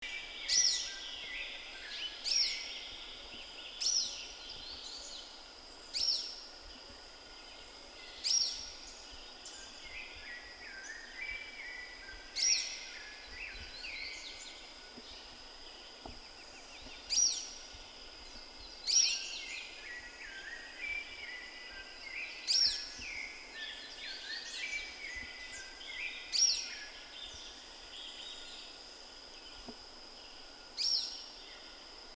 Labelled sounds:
Social Flycatcher (Myiozetetes similis)
- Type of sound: call
- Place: Sucupira - Santa Cruz Cabrália, Bahia, Brazil
- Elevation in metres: 80
- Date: 2013-10-16 07:00
- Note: FCF01067 - Fonoteca Casa da Floresta